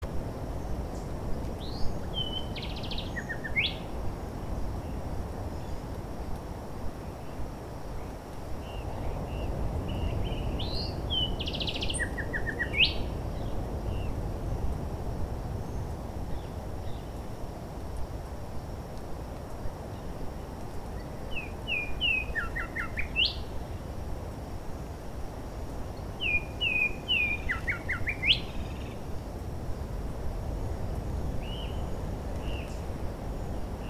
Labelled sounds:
Banded Wren (Thryophilus pleurostictus)
- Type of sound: song
- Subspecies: ravus
- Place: Santa Rosa NP, Guanacaste, Costa Rica
- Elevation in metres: 130
- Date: 2017-01-22 06:00